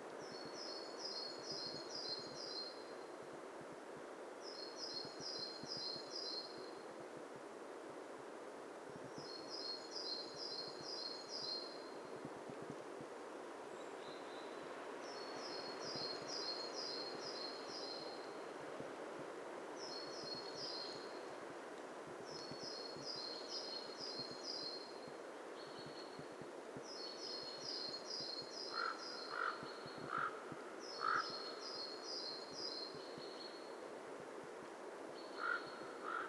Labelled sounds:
Northern Raven (Corvus corax)